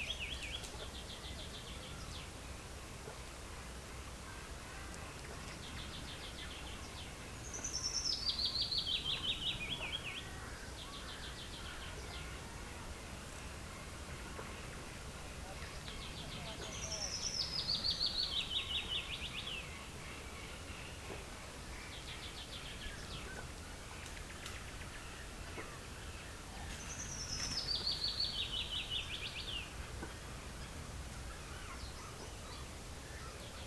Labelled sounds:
Willow Warbler (Phylloscopus trochilus)
- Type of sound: song